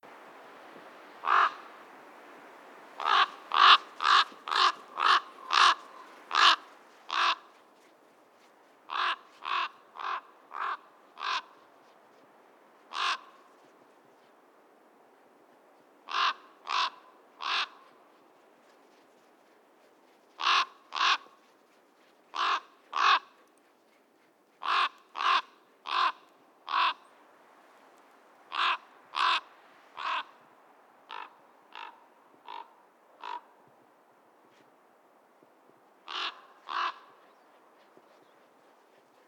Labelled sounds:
Northern Raven (Corvus corax)
- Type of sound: call
- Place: Askö, Västerås, Sweden
- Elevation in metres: 10
- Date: 2015-03-07 06:21
- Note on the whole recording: Worried calls from one of a pair of birds flying around me when I passed a small hill. In the end some peculiar calls in the background from the other individual. Noise from the strong wind has been filtered